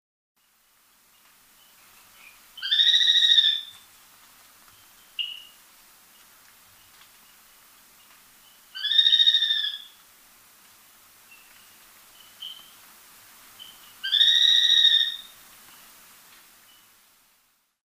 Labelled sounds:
Spillmann's Tapaculo (Scytalopus spillmanni)
- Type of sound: alarm call
- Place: Esmeraldas: Cayapachupa, Cordillera de Toisán, Cotacachi-Cayapas Ecological Reserve, Ecuador
- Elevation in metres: 3000